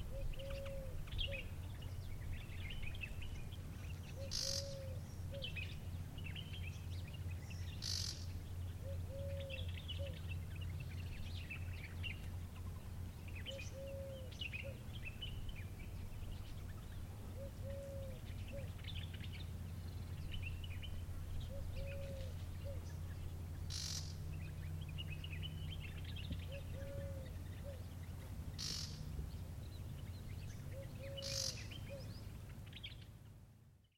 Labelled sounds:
Bay-backed Shrike (Lanius vittatus)
- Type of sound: call